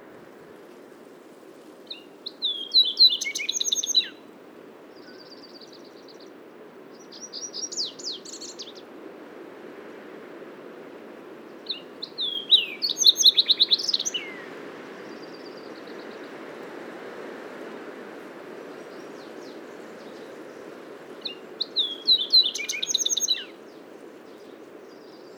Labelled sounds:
Thick-billed Fox Sparrow (Passerella megarhyncha)
- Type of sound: song